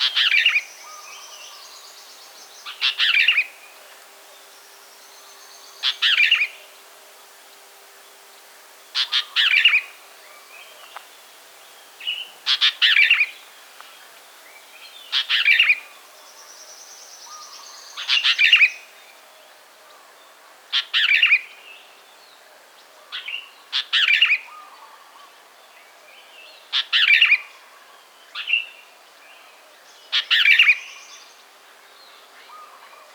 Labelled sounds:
Sooty-headed Bulbul (Pycnonotus aurigaster)